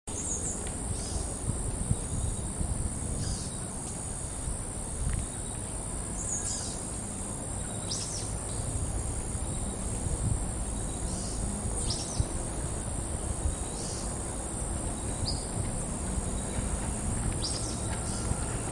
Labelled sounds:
Red-legged Honeycreeper (Cyanerpes cyaneus)
- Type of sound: call
- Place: Lancetilla Botanical Gardens (Tela), Honduras
- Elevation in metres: 30
- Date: 2018-08-08 15:30